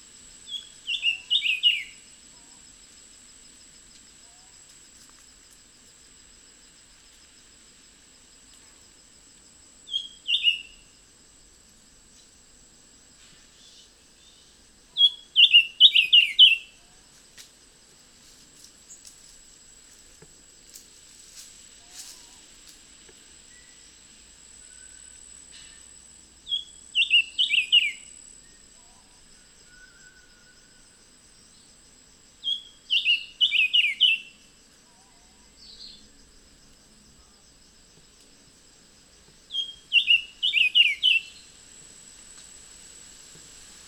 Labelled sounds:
Rose-throated Tanager (Piranga roseogularis)
- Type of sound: song